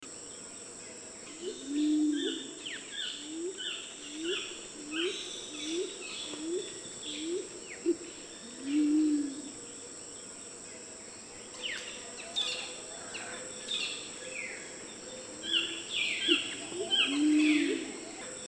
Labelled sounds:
Torresian Imperial Pigeon (Ducula spilorrhoa)
- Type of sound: Song
- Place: Kingfisher Park Julatten, Atherton Tableland Qld, Australia
- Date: 2011-12-24 06:34